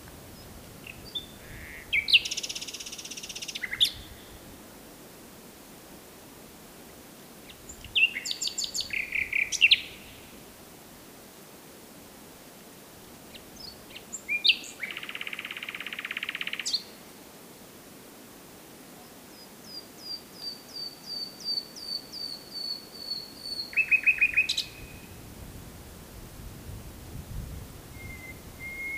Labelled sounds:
Common Nightingale (Luscinia megarhynchos)
- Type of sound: song
- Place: Moncayo (near Matalebreras), Soria, Castilla y León, Spain
- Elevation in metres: 1100
- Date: 2020-06-07 02:00
- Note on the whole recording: Normalized -3db